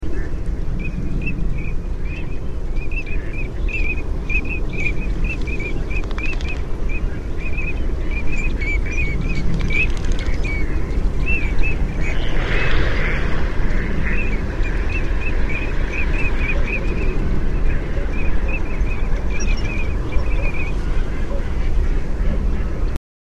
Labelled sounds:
Eurasian Teal (Anas crecca)
- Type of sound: call
- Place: Birieux, Ain, Auvergne-Rhône-Alpes, France
- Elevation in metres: 280
- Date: 2018-01-05 10:00